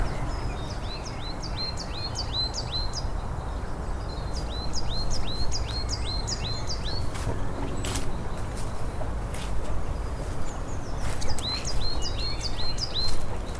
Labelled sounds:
Coal Tit (Periparus ater)
- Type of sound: song
- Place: Kreisfreie Stadt Osnabrück, Niedersachsen, Germany
- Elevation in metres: 60
- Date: 2021-02-20 18:00